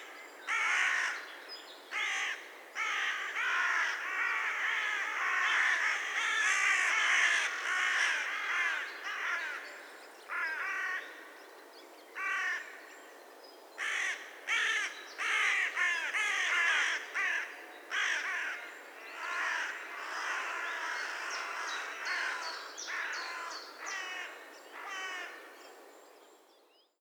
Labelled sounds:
Hooded Crow (Corvus cornix)